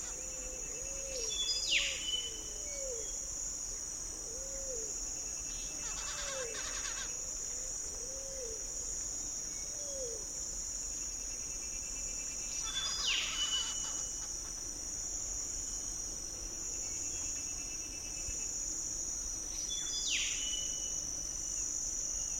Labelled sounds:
Flame Bowerbird (Sericulus ardens)
- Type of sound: call